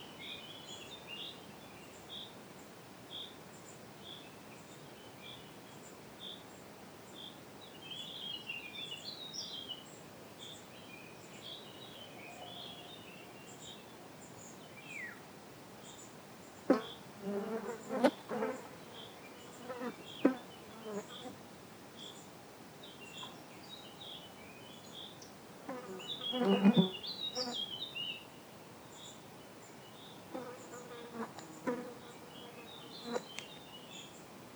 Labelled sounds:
Spotted Flycatcher (Muscicapa striata)